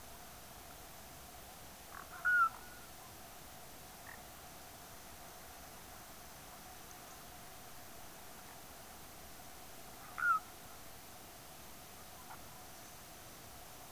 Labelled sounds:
Mute Swan (Cygnus olor)
- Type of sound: call
- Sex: male
- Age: adult
- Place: Tacumshin Lake (East End), County Wexford, Ireland
- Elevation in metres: 0
- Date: 2024-01-12 21:00